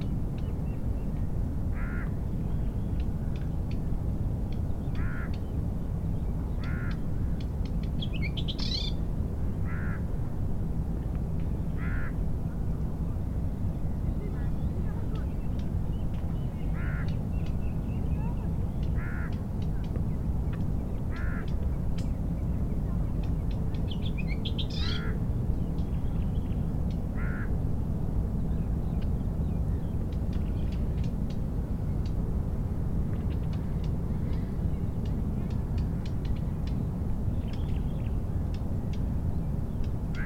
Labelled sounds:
Sykes's Warbler (Iduna rama)
- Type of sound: call, song
- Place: Liwa, Oman
- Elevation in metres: 0
- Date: 2019-02-23 08:00